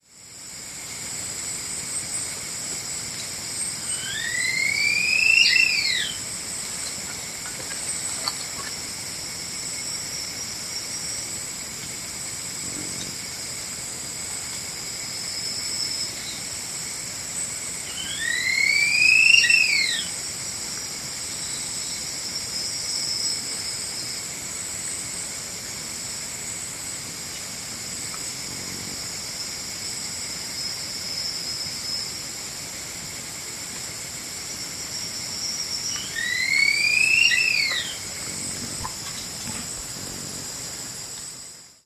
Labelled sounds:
White-crested Spadebill (Platyrinchus platyrhynchos)
- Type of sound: song
- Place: camp Aya, Trinité Nature Reserve, French Guiana
- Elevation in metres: 150
- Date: 2015-11-12 12:30
- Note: noise reduced